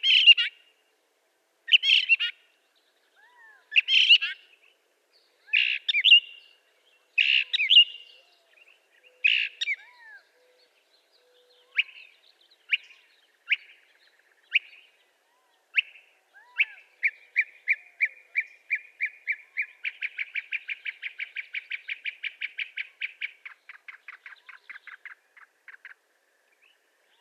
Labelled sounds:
Northern Mockingbird (Mimus polyglottos)
- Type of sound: song